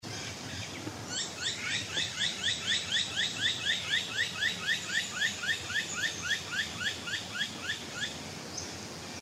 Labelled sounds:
Planalto Woodcreeper (Dendrocolaptes platyrostris)
- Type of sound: song
- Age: adult
- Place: Coqueiro Seco, Alagoas, Brazil
- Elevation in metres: 20
- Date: 2020-09-16 06:30